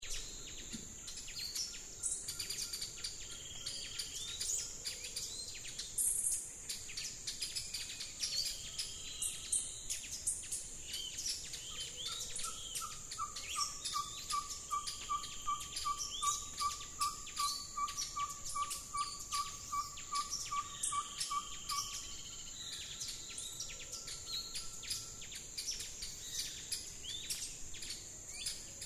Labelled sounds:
Ferruginous Pygmy Owl (Glaucidium brasilianum)
- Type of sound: song
- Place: San José del Guaviare, Guaviare, Colombia
- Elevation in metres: 190
- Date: 2017-06-20 15:40